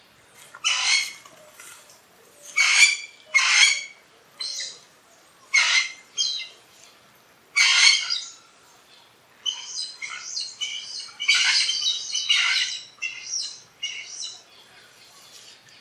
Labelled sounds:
Chestnut-eared Aracari (Pteroglossus castanotis)
- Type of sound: call, song
- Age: adult
- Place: Reserva do Setor Sítio de Recreio Caraíbas-Goiânia, Goiás, Brazil
- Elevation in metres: 750
- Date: 2022-01-28 18:30
- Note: Comportamento interessante. Havia um grupo de uns 4 araçaris que ficavam voando de árvore em árvore e vocalizando intensamente. Cada vez que chegava em uma nova árvore ele vocalizava e os outros iam para o local. Quando os outros chegavam ele saía e ia para outra árvore. Nesse interim os outros que chegaram ficavam vocalizando e o que saiu saia vocalizando e pousava e começava tudo de novo. Esse comportamento ficou sendo repetido por aproximadamente uns 30 minutos. Acredito que seja alguma coisa relacionada com o território